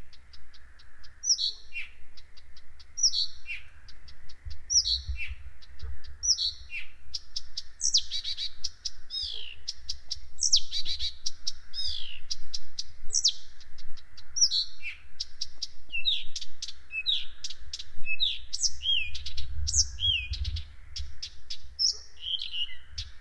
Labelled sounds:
Blyth's Reed Warbler (Acrocephalus dumetorum)